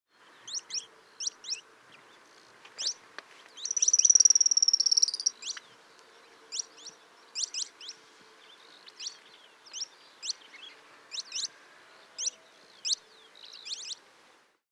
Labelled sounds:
Sharp-billed Canastero (Asthenes pyrrholeuca)
- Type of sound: call
- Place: Farellones road, Región Metropolitana, Chile
- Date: 2018-12-09 18:00
- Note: Calls and trill